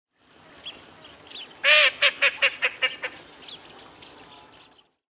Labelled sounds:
Blue-winged Teal (Spatula discors)
- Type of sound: call
- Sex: female
- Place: Viera Wetlands, Florida, United States
- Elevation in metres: 10
- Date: 2017-04-05 08:31
- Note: female type call from flock of over 1/2 dozen, male calls in background